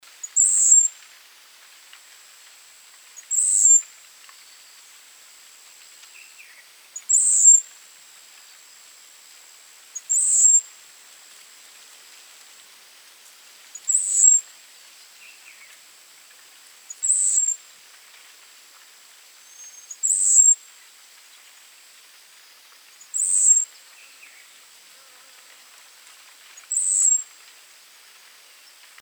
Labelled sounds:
Long-tailed Bush Warbler (Locustella caudata)
- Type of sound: song
- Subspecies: unknown
- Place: New Bataan, Compostela Valley, Davao Region, Philippines
- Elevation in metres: 1250
- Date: 2020-02-10 09:27